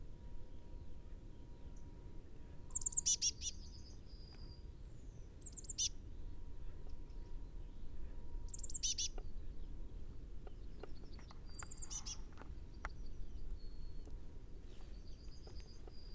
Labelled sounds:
Eurasian Blue Tit (Cyanistes caeruleus)
- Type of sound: call
- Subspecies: obscurus
- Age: adult
- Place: Ryedale District, (near Helperthorpe), North Yorkshire, England, United Kingdom
- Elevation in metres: 80
- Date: 2021-03-14 08:26